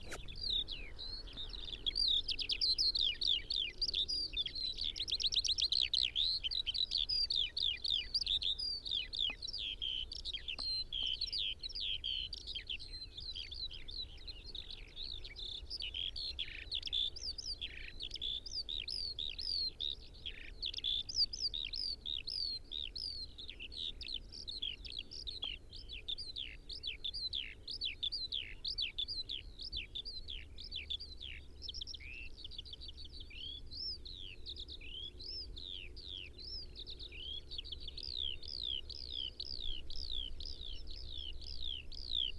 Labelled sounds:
Eurasian Skylark (Alauda arvensis)
- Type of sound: song
- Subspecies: arvensis
- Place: Ryedale District, (near West Lutton), North Yorkshire, England, United Kingdom
- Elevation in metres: 120
- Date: 2019-07-02 07:25